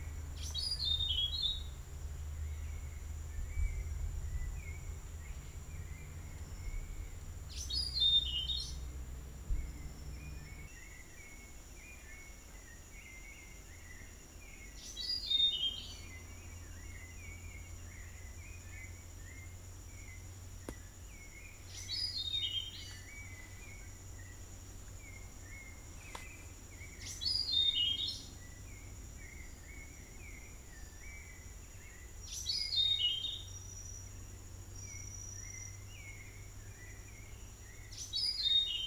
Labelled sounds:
Black-headed Nightingale-Thrush (Catharus mexicanus)
- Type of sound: song
- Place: Fortuna Forest Reserve, Chiriquí, Panama
- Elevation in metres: 1000
- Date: 2017-04-30 16:46